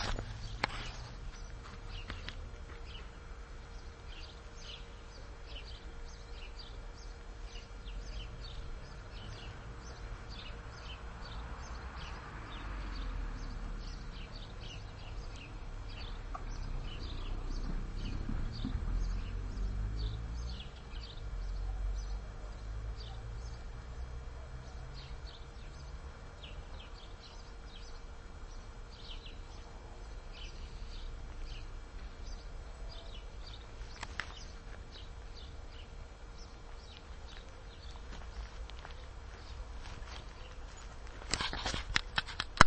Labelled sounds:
House Sparrow (Passer domesticus)
- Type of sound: call, song
- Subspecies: domesticus
- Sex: female, male
- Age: adult
- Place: Gmina Kęty (near Kęty), Powiat oświęcimski, Małopolskie, Poland
- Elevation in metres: 280
- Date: 2022-02-14 14:40
- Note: in a hedge